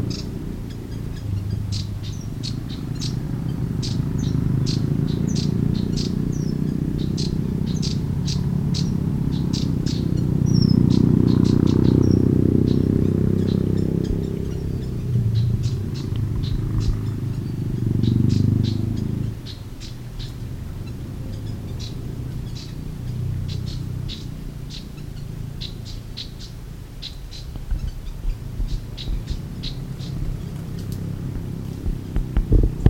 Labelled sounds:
Rufous-faced Warbler (Abroscopus albogularis)